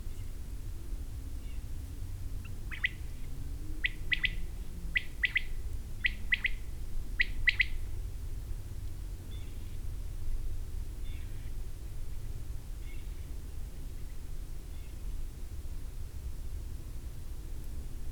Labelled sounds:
Common Quail (Coturnix coturnix)
- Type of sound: song
- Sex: male
- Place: Ryedale District (near Helperthorpe), North Yorkshire, England, United Kingdom
- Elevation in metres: 80
- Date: 2011-06-25 22:29